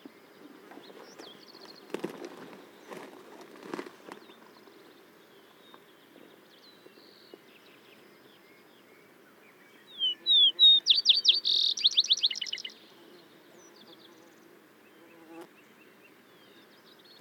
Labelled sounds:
Vesper Sparrow (Pooecetes gramineus)
- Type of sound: song